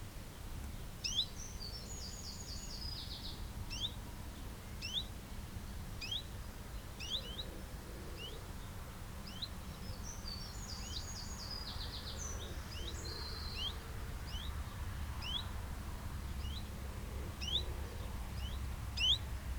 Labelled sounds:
Common Chiffchaff (Phylloscopus collybita)
- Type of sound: call